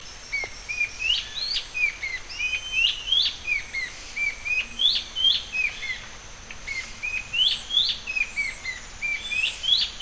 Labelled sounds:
Amazonian Streaked Antwren (Myrmotherula multostriata)
- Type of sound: song
- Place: Carajás, Salobo area, Pará, Brazil
- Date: 2005-01-19 13:00
- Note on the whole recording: ID certainty 100%. (Archiv. tape 356 side A track 26 seq. A)